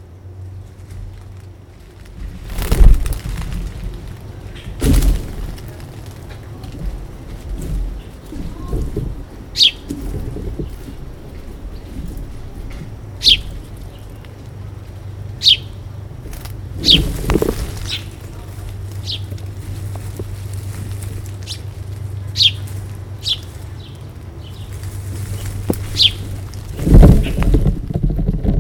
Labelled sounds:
House Sparrow (Passer domesticus)